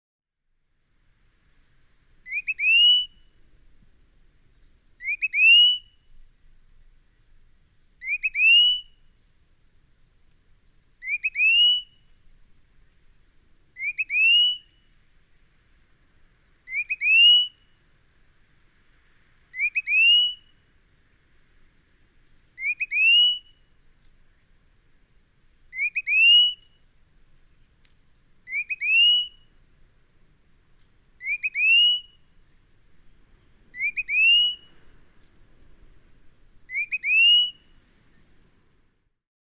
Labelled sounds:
Red-shouldered Vanga (Calicalicus rufocarpalis)
- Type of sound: song
- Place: La Table, Toliara, Madagascar
- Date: 2012-10-17 16:00